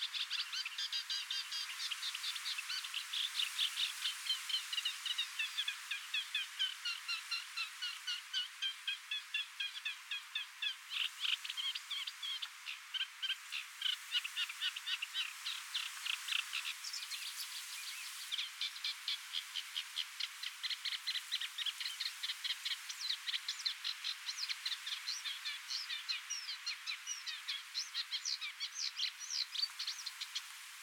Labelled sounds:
Eurasian Reed Warbler (Acrocephalus scirpaceus)
- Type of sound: song